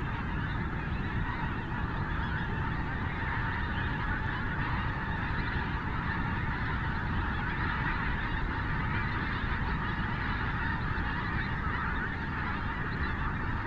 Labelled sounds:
Pink-footed Goose (Anser brachyrhynchus)